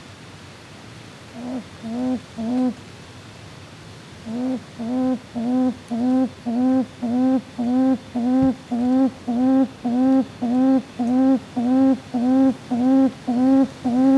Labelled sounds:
Tawny Frogmouth (Podargus strigoides)
- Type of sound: song
- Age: adult
- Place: Lynwood, New South Wales, Australia
- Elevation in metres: 170
- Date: 2020-09-06 19:30
- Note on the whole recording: bird directly above 4m away , some light wind